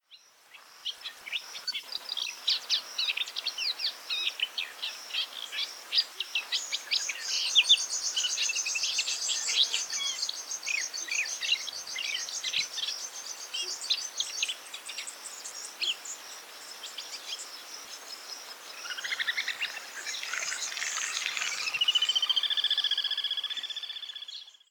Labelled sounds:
Marsh Warbler (Acrocephalus palustris)
- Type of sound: song
- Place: City of Matlosana (near Klerksdorp), Southern DC, North West, South Africa
- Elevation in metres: 1300
- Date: 2020-02-15 15:30
- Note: Bird calling from tall Blue gum tree